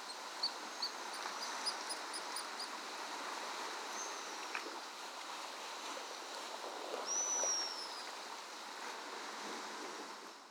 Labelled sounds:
Pigeon Guillemot (Cepphus columba)